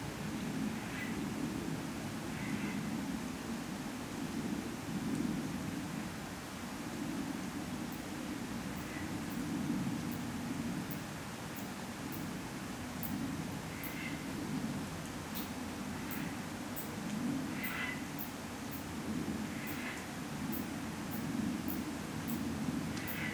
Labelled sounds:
Grey Heron (Ardea cinerea)
- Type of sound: nocturnal flight call
- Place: Dunkerque, Nord, Hauts-de-France, France
- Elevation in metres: 10
- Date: 2021-09-20 02:02